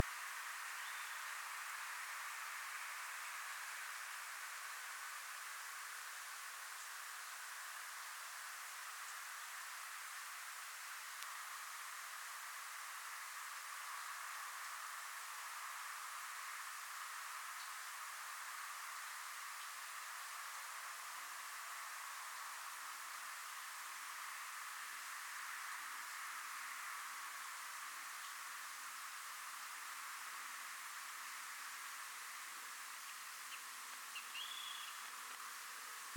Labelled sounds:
Water Rail (Rallus aquaticus)
- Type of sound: flight call
- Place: Maarn, Utrechtse Heuvelrug, Utrecht, Netherlands
- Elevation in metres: 10
- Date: 2018-08-03 00:00
- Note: recorder runs all night to record passing migrants